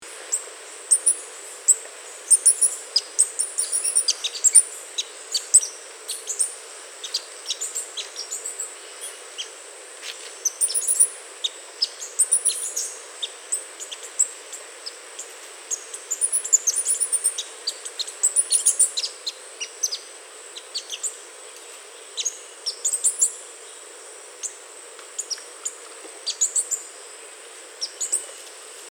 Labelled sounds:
Opal-rumped Tanager (Tangara velia)
- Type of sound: call
- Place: Cristalino Jungle Lodge, MT, Brazil
- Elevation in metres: 250
- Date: 2009-09-24 14:00